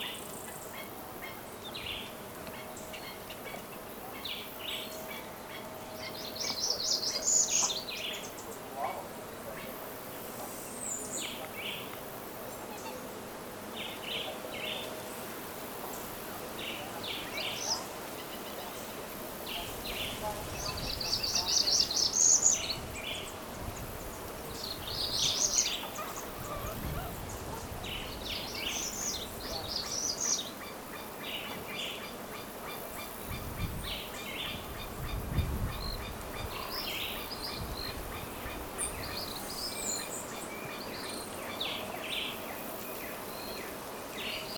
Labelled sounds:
Northern Parula (Setophaga americana)